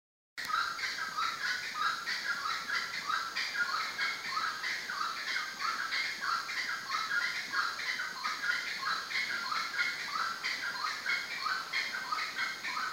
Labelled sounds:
Brown Wood Rail (Aramides wolfi)
- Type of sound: song
- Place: Ensenada de Utria National Park-headquarters, Colombia
- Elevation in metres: 0
- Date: 2014-09-26 17:30